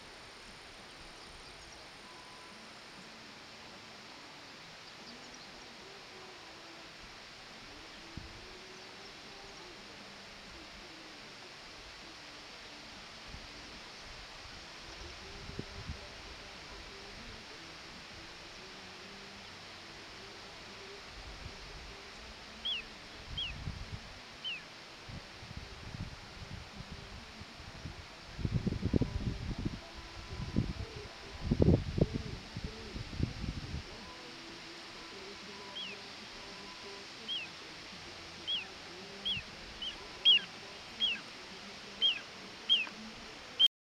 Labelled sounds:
Little Ringed Plover (Charadrius dubius)
- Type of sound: call